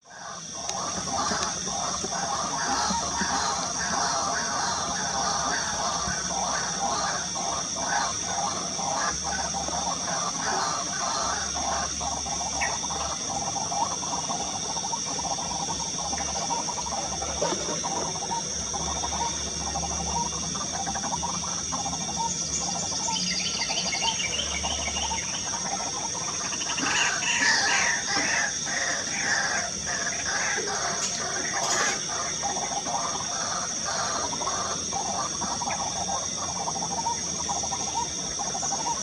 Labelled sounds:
White-breasted Waterhen (Amaurornis phoenicurus)
- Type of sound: aberrant, call, duet, song
- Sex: female, male
- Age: adult
- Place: Bali, Kabupaten Gianyar, Bali, Indonesia
- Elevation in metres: 10
- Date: 2021-07-13 11:30
- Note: XCKP567